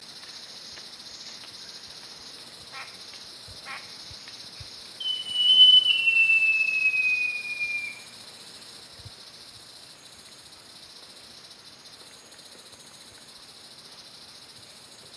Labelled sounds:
Great Jacamar (Jacamerops aureus)
- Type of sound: call, song
- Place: Km 67 area, Bolivar, Venezuela
- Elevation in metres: 100
- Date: 2002-08-03 09:00
- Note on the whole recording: ID certainty 100%. (Archiv. tape 159 side A track 15 seq. A)